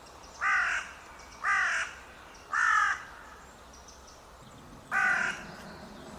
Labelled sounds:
Carrion Crow (Corvus corone)
- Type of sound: call
- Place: Caniçal de Lanhelas, Caminha, Viana do Castelo, Portugal
- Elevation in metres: 10
- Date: 2022-06-17 09:37